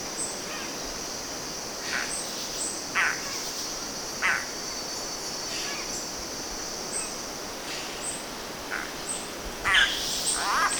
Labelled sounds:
Broad-billed Roller (Eurystomus glaucurus)
- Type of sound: song
- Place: Pemba North, Ngezi Forest edge, Tanzania
- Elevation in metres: 35
- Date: 2021-01-15 09:31